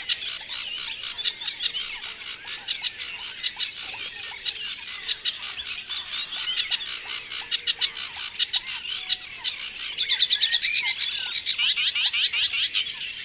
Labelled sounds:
Sedge Warbler (Acrocephalus schoenobaenus)